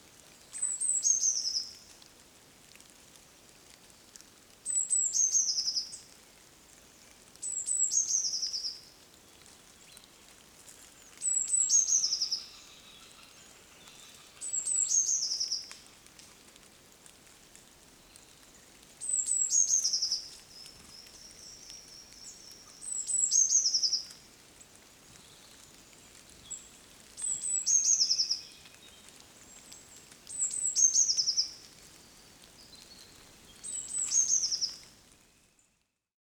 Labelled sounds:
Eurasian Blue Tit (Cyanistes caeruleus)
- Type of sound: song